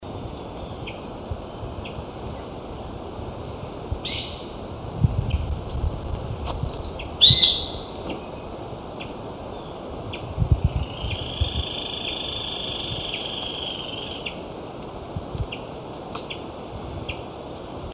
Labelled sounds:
Golden-olive Woodpecker (Colaptes rubiginosus)
- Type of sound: call, song
- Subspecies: buenavistae
- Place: Morona-Santiago: w-slope Cord. de Cutucú, Ecuador
- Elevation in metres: 1185
- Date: 2002-08-25 09:25